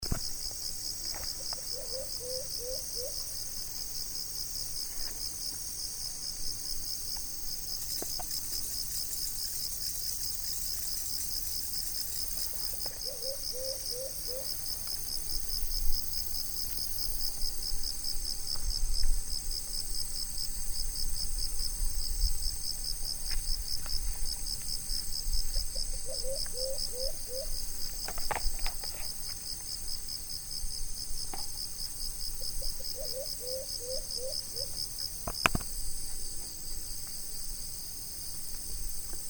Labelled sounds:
Sula Cuckoo-Dove (Turacoena sulaensis)
- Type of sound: song
- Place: Kokolomboi site 1 above village, Indonesia
- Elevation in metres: 670
- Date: 2011-06-29 09:00
- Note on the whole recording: Natural song. Singing from fairly tall tree on steep slope, edge of clearing. Seen in response to playback